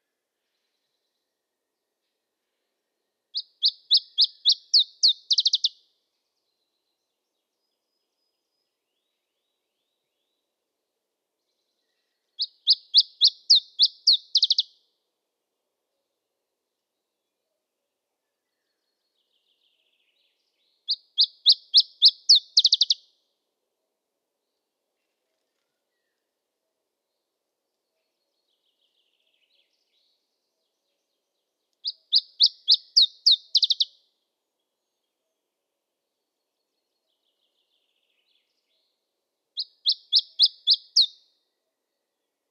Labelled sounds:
Iberian Chiffchaff (Phylloscopus ibericus)
- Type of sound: song